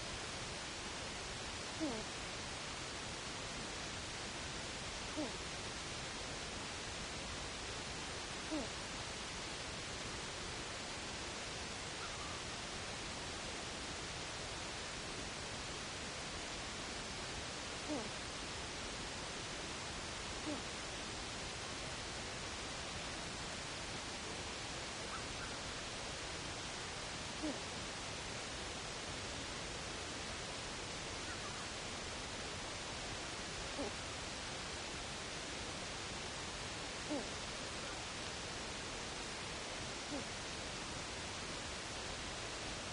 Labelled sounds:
Spruce Grouse (Canachites canadensis)